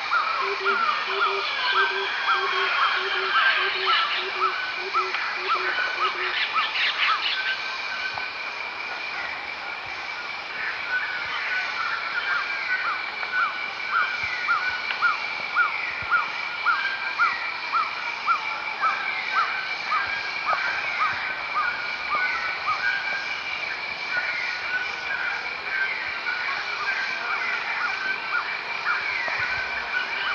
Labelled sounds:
Amazonian Trogon (Trogon ramonianus)
- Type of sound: song